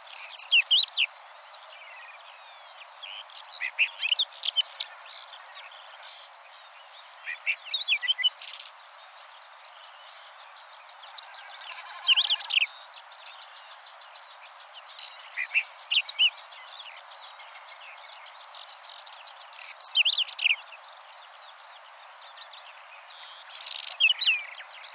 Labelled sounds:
Whinchat (Saxicola rubetra)
- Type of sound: song